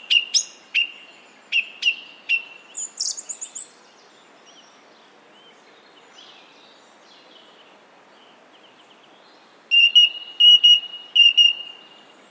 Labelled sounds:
Song Thrush (Turdus philomelos)
- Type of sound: song